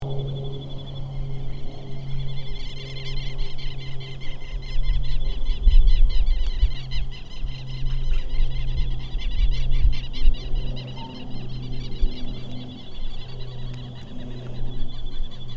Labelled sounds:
Southern Lapwing (Vanellus chilensis)
- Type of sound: song
- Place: Heliconia, Antioquia, Colombia
- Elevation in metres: 1700
- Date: 2017-06-29 09:00
- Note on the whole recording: Noise group was seen flying over the long canyon adyacent to the forest fragment. Recording distance was probably 80 meters or more. Cut was amplified